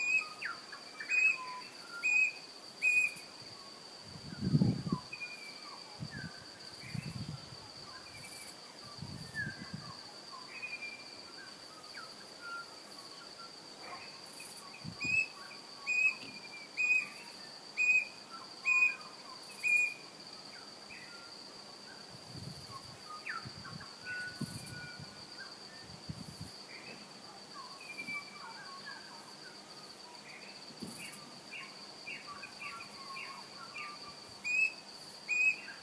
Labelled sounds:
Brush Cuckoo (Cacomantis variolosus)
- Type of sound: call